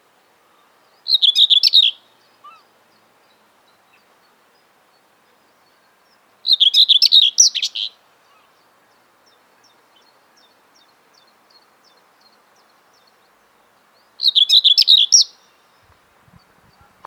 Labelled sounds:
Common Whitethroat (Curruca communis)
- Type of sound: song